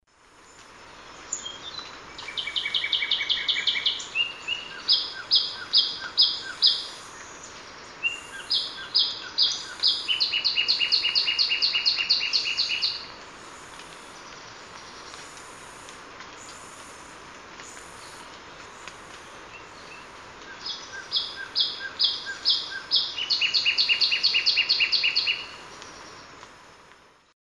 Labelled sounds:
Sepia-brown Wren (Cinnycerthia olivascens)
- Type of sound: duet
- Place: Esmeraldas: Río Negro Chico, S of Alto Tambo, Ecuador
- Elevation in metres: 1100